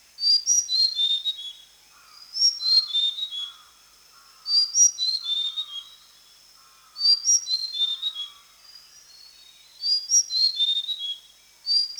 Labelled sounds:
Grey-chested Jungle Flycatcher (Cyornis umbratilis)
- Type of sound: song